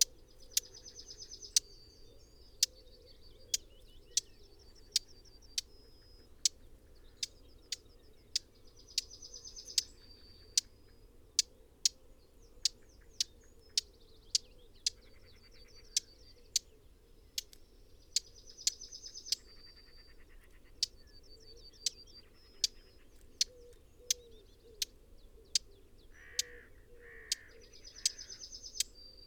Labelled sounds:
Lesser Whitethroat (Curruca curruca)
- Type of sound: call